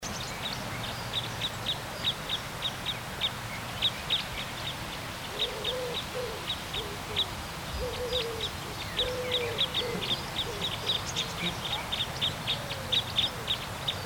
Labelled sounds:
Red Crossbill (Loxia curvirostra)
- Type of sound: call, flight call, song
- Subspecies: curvirostra
- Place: Korshavn, Denmark
- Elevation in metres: 5
- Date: 2016-07-10 12:02
- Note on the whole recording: Flock of 15 birds, presumably local breeders. Summer house gardens on sandy soil with a variety of conifers, mostly Norway Spruce (Picea abies). First 32 s calls from perches and during short flights, at 32-68 s also with a bit of song. 68-124 s flight calls from the group taking off